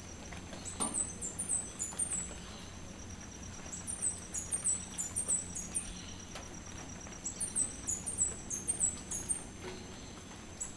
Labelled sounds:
Orange-billed Sparrow (Arremon aurantiirostris)
- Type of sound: song